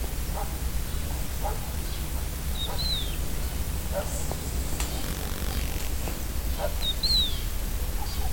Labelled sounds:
Crested Lark (Galerida cristata)
- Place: Guglionesi, Provincia di Campobasso, Molise, Italy
- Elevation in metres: 190
- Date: 2021-07-21 18:30
- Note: Countryside, agricultural, dry